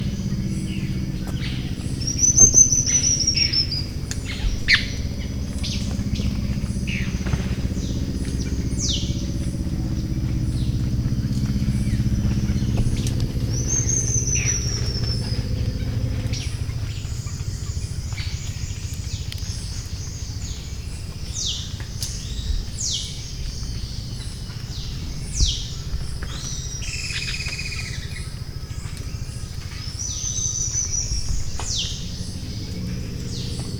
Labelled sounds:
Rio Madeira Stipplethroat (Epinecrophylla amazonica)
- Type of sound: song
- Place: Bolivia
- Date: 2006-08-21
- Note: track 1016